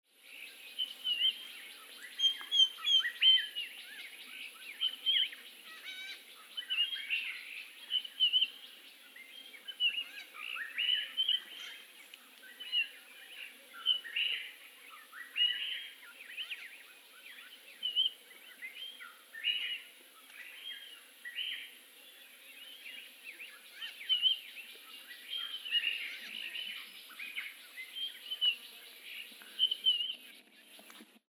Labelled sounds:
White-starred Robin (Pogonocichla stellata)
- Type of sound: call
- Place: Luwalo-area, Ndundulu forest, Udzungwa Mts., Tanzania
- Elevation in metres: 2100
- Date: 2011-10-30 07:19